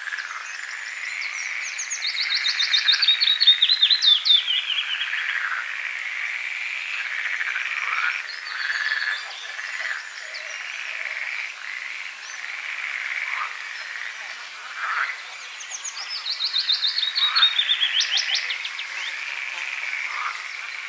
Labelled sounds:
Willow Warbler (Phylloscopus trochilus)
- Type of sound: song